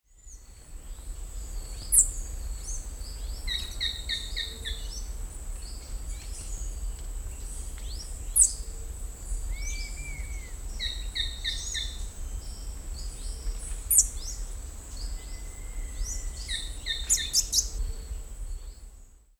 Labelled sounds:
Rufous-winged Tanager (Tangara lavinia)
- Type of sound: call
- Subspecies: lavinia
- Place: Esmeraldas: Playa de Oro, village and vicinity, Río Santiago, Ecuador
- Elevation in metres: 70
- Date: 1997-08-15